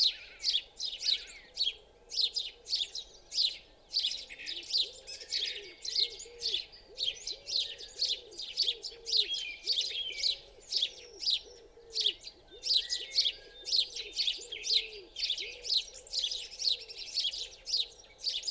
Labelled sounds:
House Sparrow (Passer domesticus)
- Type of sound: call